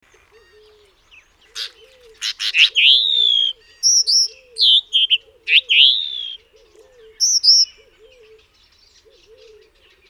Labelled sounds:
White-winged Black Tit (Melaniparus leucomelas)
- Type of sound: call, song
- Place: Simbo Resort, Lake Langano, Ethiopia
- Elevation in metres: 1600
- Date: 2014-12-28 08:30
- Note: song and calls from the same pair of birds as in XC266892, in response to playback